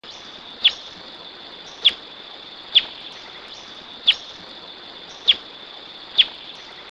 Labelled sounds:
Brazilian Tanager (Ramphocelus bresilia)
- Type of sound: call
- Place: Bairro do Jaceguava, São Paulo, SP, Brazil
- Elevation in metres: 760
- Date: 2008-08-15 10:30